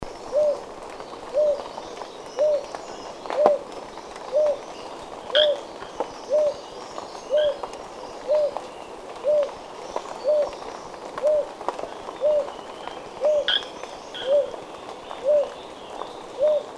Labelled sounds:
Bronze Ground Dove (Pampusana beccarii)
- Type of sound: song
- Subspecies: solomonensis
- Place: Chupukama Ridge Guadalcanal 1360m, Solomon Islands
- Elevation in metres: 1430
- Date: 2015-09-16 07:42
- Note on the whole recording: Same bird as XC291025